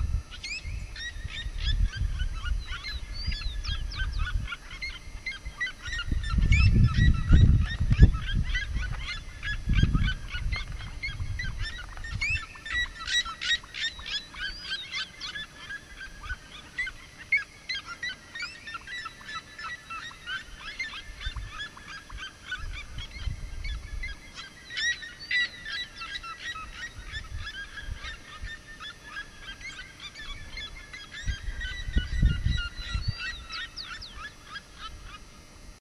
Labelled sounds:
Red-legged Seriema (Cariama cristata)